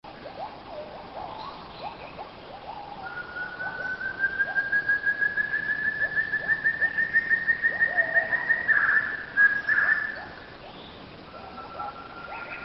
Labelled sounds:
Ferruginous Partridge (Caloperdix oculeus)
- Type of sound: song
- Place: Payung Sekaki, Solok, Sumatera Barat, Indonesia
- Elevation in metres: 500
- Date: 2019-08-13 06:30